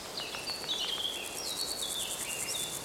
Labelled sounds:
Eurasian Blackcap (Sylvia atricapilla)
- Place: Liffré, Ille-et-Vilaine, Bretagne, France
- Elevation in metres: 80
- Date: 2020-07-16 14:30